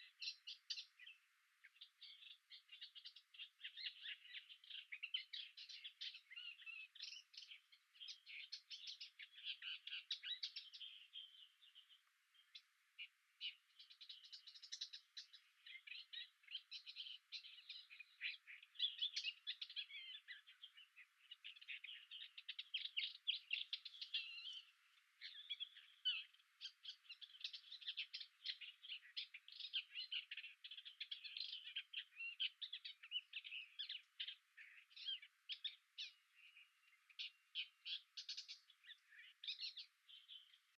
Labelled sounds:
Thick-billed Warbler (Arundinax aedon)
- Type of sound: subsong